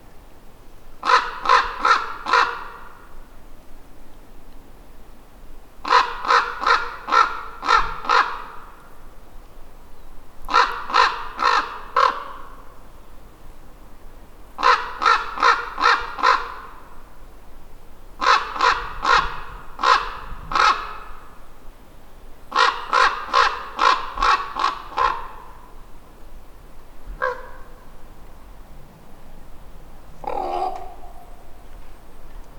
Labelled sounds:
Northern Raven (Corvus corax)
- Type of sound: call